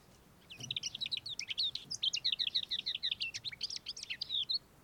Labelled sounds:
Lesser Whitethroat (Curruca curruca)
- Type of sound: song
- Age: adult
- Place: Gmina Krzemieniewo (near Bojanice), leszczyński, Wielkopolskie, Poland
- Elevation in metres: 100
- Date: 2022-05-02 10:19
- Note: Small old orchard in the village. Left recorder Zoom H1n. No edit. The same bird as on XC739188 and XC739 189